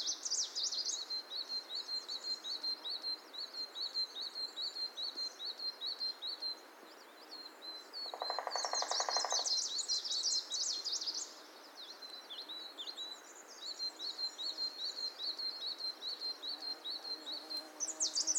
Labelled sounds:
Eurasian Three-toed Woodpecker (Picoides tridactylus)
- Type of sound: drumming